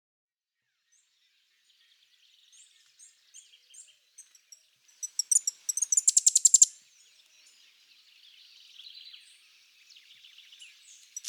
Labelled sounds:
Common Bush Tanager (Chlorospingus flavopectus)
- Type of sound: call
- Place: Santa Laura pass, Salta, Argentina
- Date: 2013-10-16 07:00